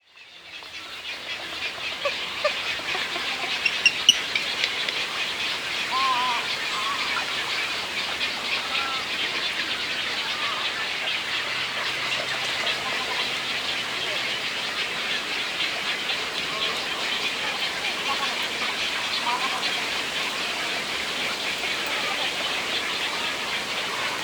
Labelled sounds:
Purple Gallinule (Porphyrio martinica)
- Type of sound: alarm call, call
- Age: adult
- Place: Houston Audubon Society Smith Oaks Bird Sanctuary, High Island, Galveston County, Texas, United States
- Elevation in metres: 0
- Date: 2023-05-02 12:32
- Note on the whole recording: High ticking sounds at rookery with many other species. Sounds at :04, :32, and 1:09